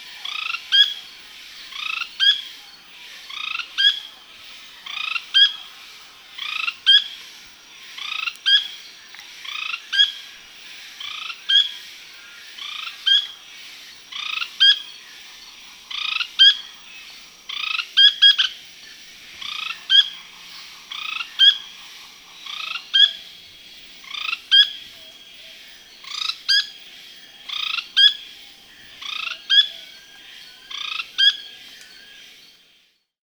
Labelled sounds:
Chestnut-throated Spinetail (Synallaxis cherriei)
- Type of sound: song